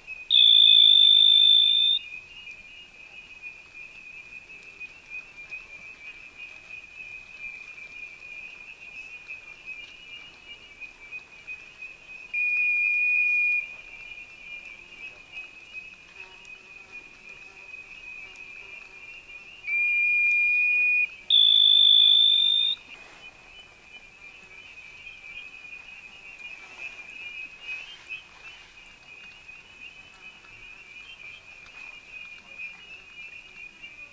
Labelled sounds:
Paramo Seedeater (Catamenia homochroa)
- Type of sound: song